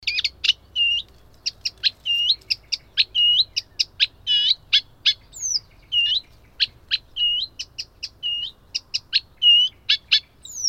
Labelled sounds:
Eurasian Reed Warbler (Acrocephalus scirpaceus)
- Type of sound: song
- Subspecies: scirpaceus
- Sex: male
- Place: Houghton Regis, Central Bedfordshire, England, United Kingdom
- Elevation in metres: 130
- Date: 1998-05-11 05:30
- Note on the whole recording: Reed warbler singing ... parabolic ... no filtering